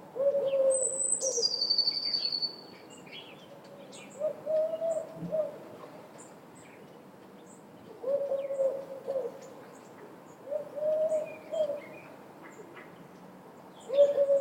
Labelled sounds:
Eurasian Collared Dove (Streptopelia decaocto)
- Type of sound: song